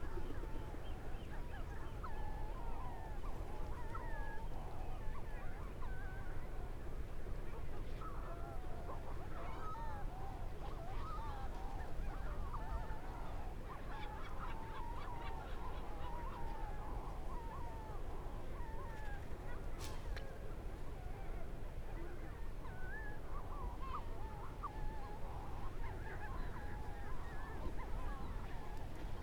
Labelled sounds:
Manx Shearwater (Puffinus puffinus)